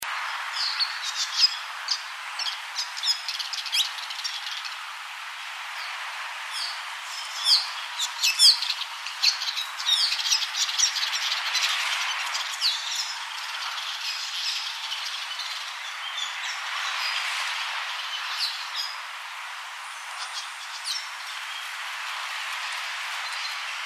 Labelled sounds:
Cave Swallow (Petrochelidon fulva)
- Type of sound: call
- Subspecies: puertoricensis
- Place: PR-22 X PR 693, near Campanilla, Puerto Rico
- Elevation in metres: 20
- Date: 2010-04-04 11:00
- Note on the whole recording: Flight calls in interactions from birds as they visited the underside of a highway overpass. Rapid, musical phrases usually given by perched birds (often when intruder approached nest sites)